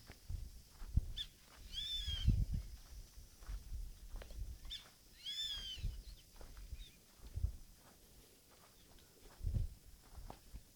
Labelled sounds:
White-eyed Buzzard (Butastur teesa)
- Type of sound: flight call